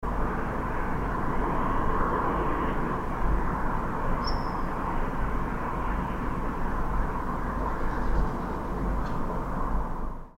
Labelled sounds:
Eurasian Coot (Fulica atra)
- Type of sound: nocturnal flight call
- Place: Pihlajamäki, Helsinki, Uusimaa, Finland
- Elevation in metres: 40
- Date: 2024-03-31 01:25
- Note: This is a slightly rarer sound at night